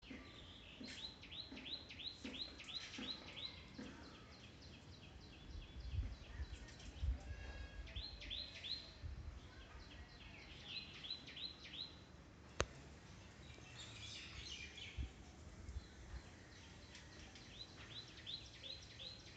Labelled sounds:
Rufous-fronted Prinia (Prinia buchanani)
- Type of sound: call
- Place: Maval land, Talegaon Dabhade, Maharastra, India
- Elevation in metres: 600
- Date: 2017-06-12 10:00